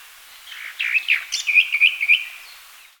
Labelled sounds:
Black-chinned Honeyeater (Melithreptus gularis)
- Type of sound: call, song
- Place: Werakata State Conservation Area (Pelton), New South Wales, Australia
- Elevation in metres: 150
- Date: 2017-05-27 11:30
- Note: Short call